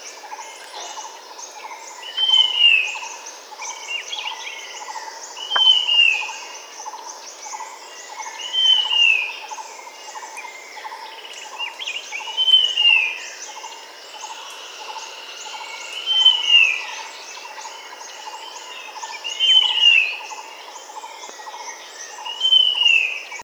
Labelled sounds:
Puff-throated Babbler (Pellorneum ruficeps)
- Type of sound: call